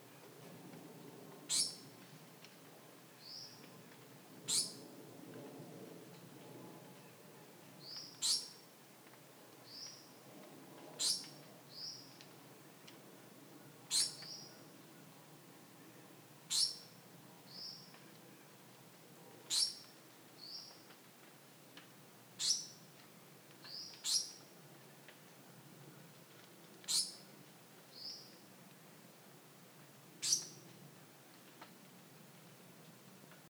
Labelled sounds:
Black-cheeked Gnateater (Conopophaga melanops)
- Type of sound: song